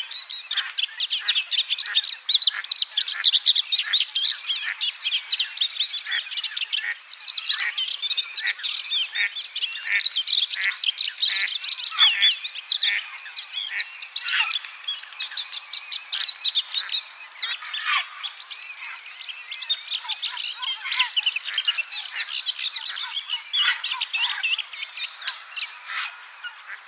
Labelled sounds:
Moustached Warbler (Acrocephalus melanopogon)
- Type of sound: song